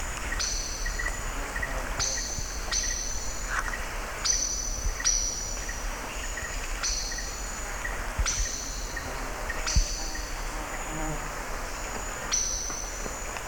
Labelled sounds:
Plain-brown Woodcreeper (Dendrocincla fuliginosa)
- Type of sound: call
- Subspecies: fuliginosa
- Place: Rio Grande, Sierra de Imataca, Bolivar, Venezuela
- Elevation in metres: 320
- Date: 1994-07-15